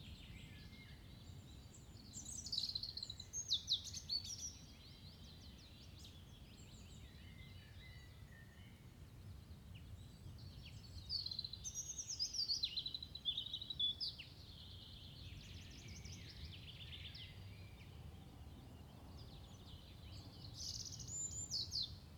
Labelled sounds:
European Robin (Erithacus rubecula)
- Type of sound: song